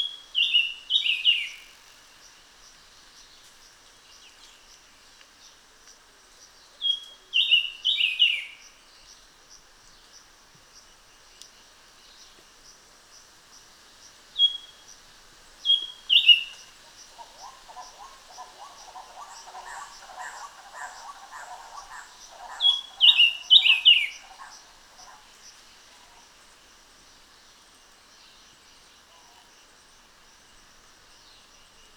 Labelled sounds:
Rose-throated Tanager (Piranga roseogularis)
- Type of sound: song